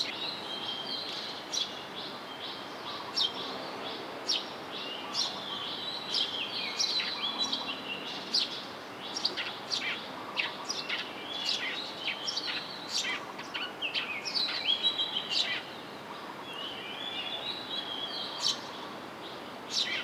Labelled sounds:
Eurasian Tree Sparrow (Passer montanus)